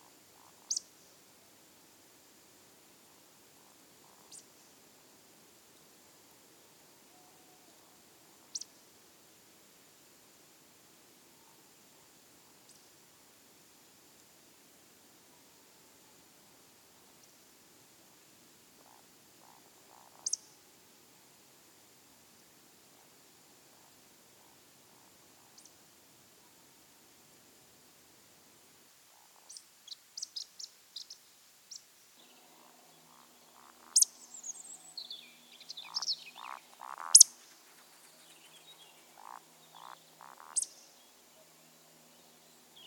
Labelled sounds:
Eurasian Woodcock (Scolopax rusticola)